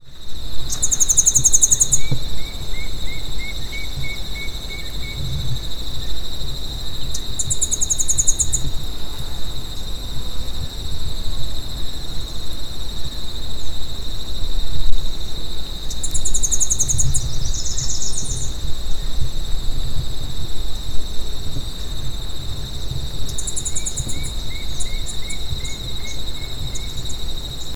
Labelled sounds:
Guira Tanager (Hemithraupis guira)
- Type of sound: song
- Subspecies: fosteri
- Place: Fachinal, Misiónes, Argentina
- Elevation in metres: 170
- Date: 2016-05-02 09:30